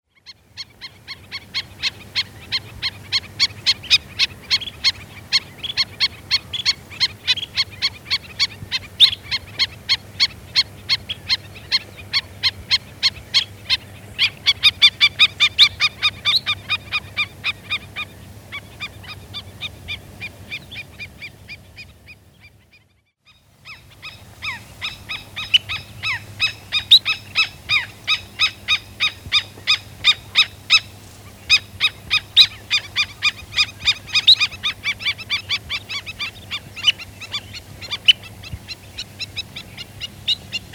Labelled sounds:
Black-necked Stilt (Himantopus mexicanus)
- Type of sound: alarm call
- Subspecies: mexicanus
- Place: El Oro: Puerto Pitahaya, Ecuador
- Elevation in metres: 0
- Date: 2002-08-02 7:35